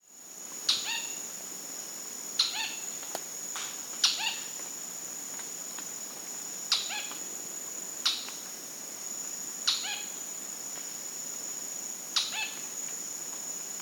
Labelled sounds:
Olive-backed Foliage-gleaner (Automolus infuscatus)
- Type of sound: call
- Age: adult
- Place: Cabo Frio camp -- Biological Dynamics of Forest Fragments Project, Brazil
- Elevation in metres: 140
- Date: 2016-07-16 07:35